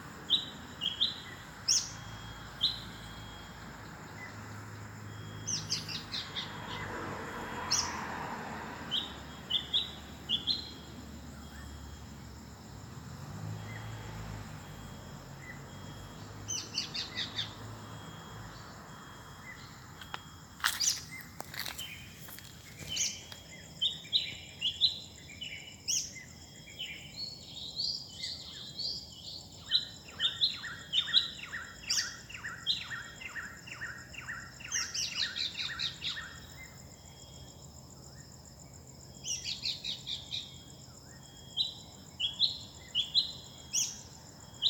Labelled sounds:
White-throated Honeyeater (Melithreptus albogularis)
- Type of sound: dawn song
- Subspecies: albogularis
- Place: Nightcliff, Darwin Municipality, Northern Territory, Australia
- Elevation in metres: 10
- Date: 2021-12-06 05:48